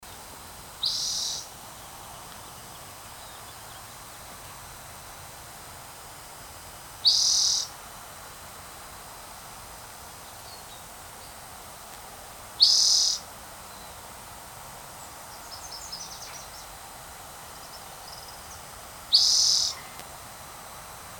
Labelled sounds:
Spotted Towhee (Pipilo maculatus)
- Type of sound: Song
- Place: Sonora, California, United States
- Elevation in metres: 640
- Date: 2011-04-16 08:15